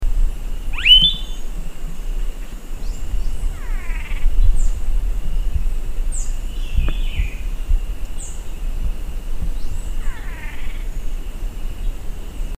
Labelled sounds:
Blue-backed Manakin (Chiroxiphia pareola)
- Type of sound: call, female call, male lekking
- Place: Passo de Camaragibe, Alagoas, Brazil
- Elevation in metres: 10
- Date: 2011-06-08 07:30